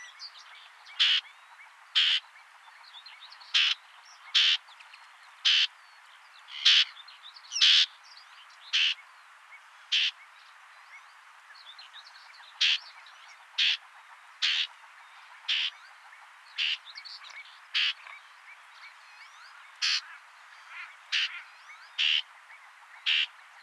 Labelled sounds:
Common Whitethroat (Curruca communis)
- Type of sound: warning